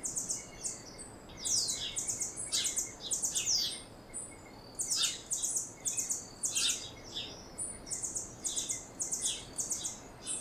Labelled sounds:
Glittering-throated Emerald (Chionomesa fimbriata)
- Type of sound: song